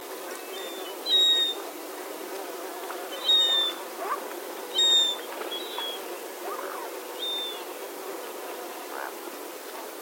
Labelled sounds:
Yellow-legged Gull (Larus michahellis)
- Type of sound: begging call
- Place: Chablais de Cudrefin, VD, Switzerland
- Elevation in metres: 420
- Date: 2017-07-06 10:15